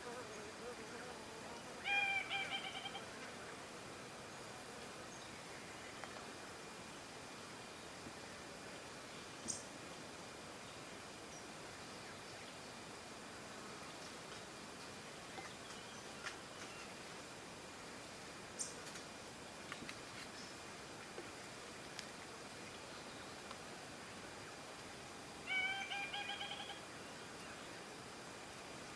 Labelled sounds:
Little Cuckoo (Coccycua minuta)
- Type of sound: song
- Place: Taquaral de Goiás, Taquaral de Goiás, Goiás, Brazil
- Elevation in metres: 750
- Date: 2023-12-15 9:44